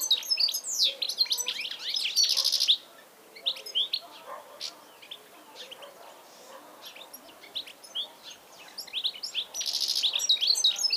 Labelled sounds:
European Goldfinch (Carduelis carduelis)
- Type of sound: song